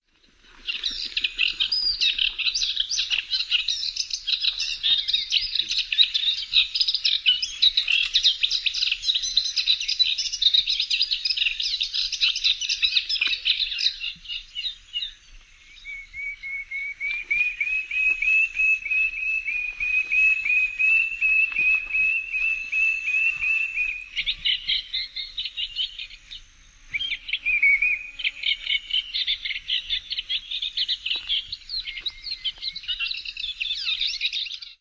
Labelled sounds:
Moustached Warbler (Acrocephalus melanopogon)
- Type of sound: song
- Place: Göksü delta, Turkey
- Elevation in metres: 0
- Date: 2007-05-22 07:00